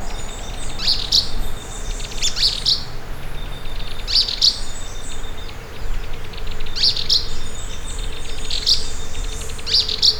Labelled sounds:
Mouse-colored Tyrannulet (Phaeomyias murina)
- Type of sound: alarm call